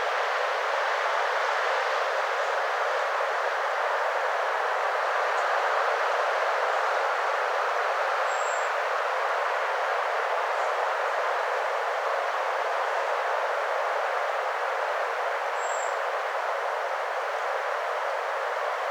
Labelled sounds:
Eurasian Treecreeper (Certhia familiaris)